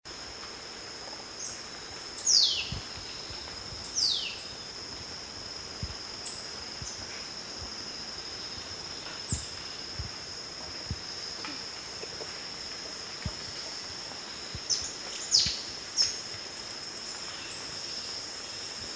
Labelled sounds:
Fulvous Shrike-Tanager (Lanio fulvus)
- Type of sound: call, song
- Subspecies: peruvianus
- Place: Napo: Napo Galeras, Ecuador
- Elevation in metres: 1175
- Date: 2005-03-30 13:40